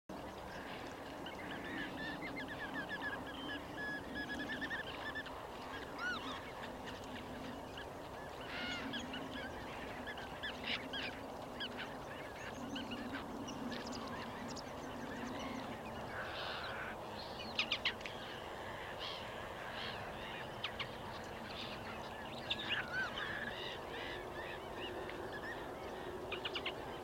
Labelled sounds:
Black-tailed Godwit (Limosa limosa)
- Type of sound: Roosting flock
- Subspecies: islandica
- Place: Swale District (near Oare), Kent, England, United Kingdom
- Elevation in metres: 0
- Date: 2015-08-07 08:30
- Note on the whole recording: High tide roost flock